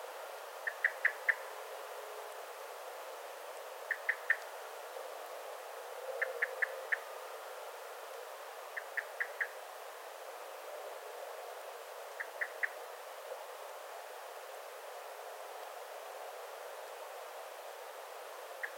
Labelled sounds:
Common Blackbird (Turdus merula)